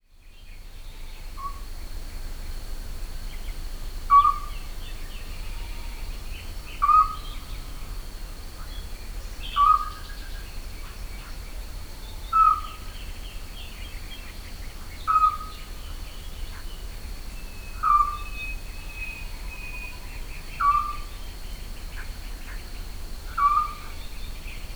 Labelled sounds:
Eurasian Scops Owl (Otus scops)
- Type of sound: song
- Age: adult
- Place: Serra de Tramuntana (near Orient), Illes Balears, Illes Balears, Spain
- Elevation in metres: 460
- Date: 2023-05-02 04:00
- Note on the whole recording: Unattended recording in hotel gardens, no filtering